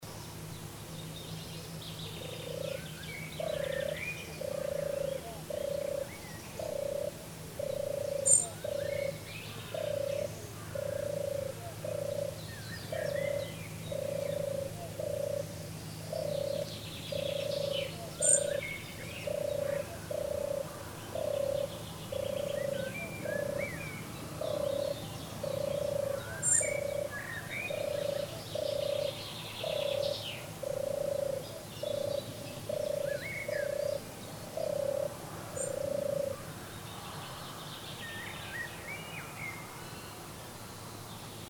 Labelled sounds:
European Robin (Erithacus rubecula)
- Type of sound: alarm of juvenile
- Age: juvenile
- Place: La Grande Bougreliére, Pays de la Loire, France
- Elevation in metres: 100
- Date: 2010-07-15 07:05